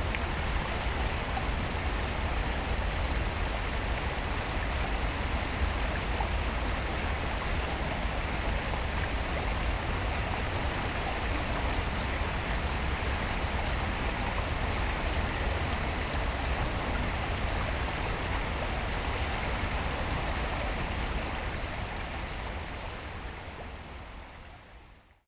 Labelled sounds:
Eurasian Eagle-Owl (Bubo bubo)
- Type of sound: song